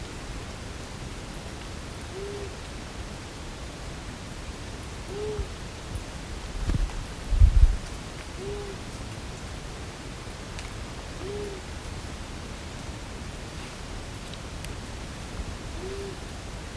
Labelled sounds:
Long-eared Owl (Asio otus)
- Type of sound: song
- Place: Glendora, Los Angeles County, California, United States
- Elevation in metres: 650
- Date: 2020-04-04 20:14